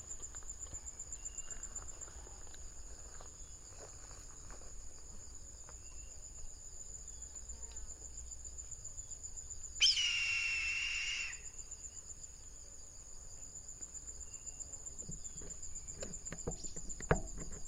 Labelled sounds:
Red-tailed Hawk (Buteo jamaicensis)
- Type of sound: song